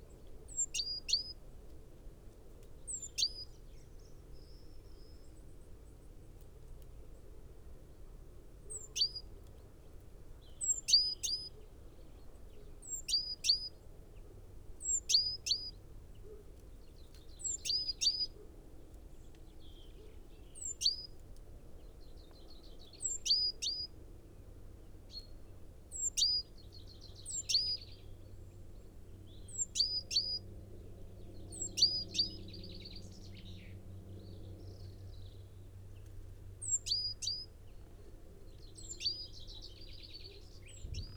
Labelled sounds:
Great Tit (Parus major)
- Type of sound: song